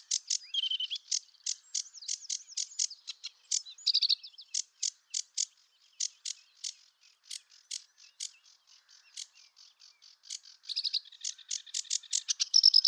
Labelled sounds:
Sedge Warbler (Acrocephalus schoenobaenus)
- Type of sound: song